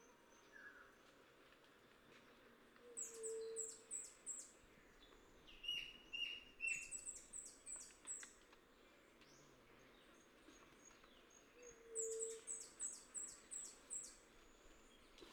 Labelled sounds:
White-chinned Sapphire (Chlorestes cyanus)
- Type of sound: song
- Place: Dibulla, La Guajira, Colombia
- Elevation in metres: 50
- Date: 2015-12-09 08:30
- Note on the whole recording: Fragmento de Bosque seco. Un individuo macho cantando desde una percha (una delgada ramita sin hojas) a aprox 5 m de altura. Este individuo cantaba por lapsos de tiempo y cambiaba de percha. El pico es intensamente rojo, pecho azul y vientre verde